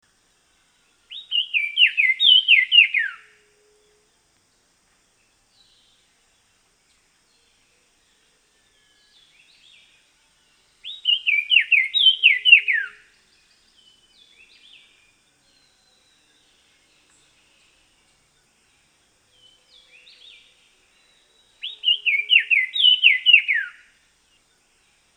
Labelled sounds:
Sumichrast's Wren (Hylorchilus sumichrasti)
- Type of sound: song
- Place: Santa María Jacatepec, Oaxaca, Mexico
- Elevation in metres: 50
- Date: 2015-03-22 06:45
- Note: natural vocalization; songs from a bird perched hidden in dense undergrowth of humid forest over limestone karst